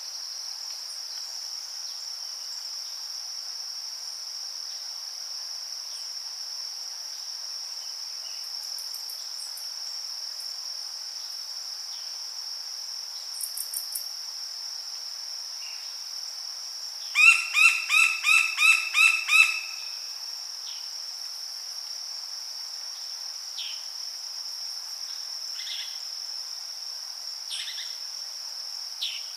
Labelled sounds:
Helmeted Woodpecker (Celeus galeatus)
- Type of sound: song